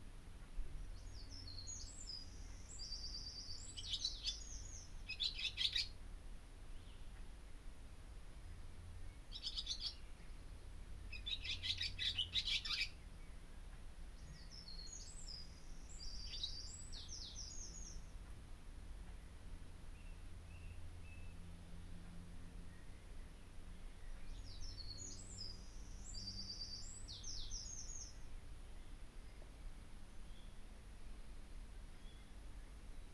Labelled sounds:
Barn Swallow (Hirundo rustica)